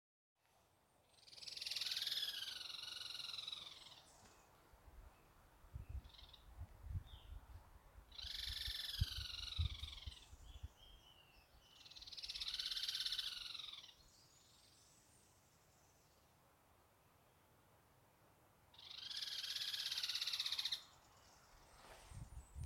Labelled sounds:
Striped Treehunter (Thripadectes holostictus)
- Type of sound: call
- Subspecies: holostictus
- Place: Andes, Salento, Quindío, Colombia
- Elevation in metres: 2700
- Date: 2019-07-29 06:30